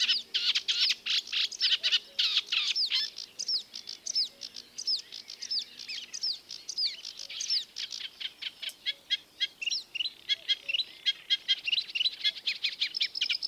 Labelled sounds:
Eurasian Reed Warbler (Acrocephalus scirpaceus)
- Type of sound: song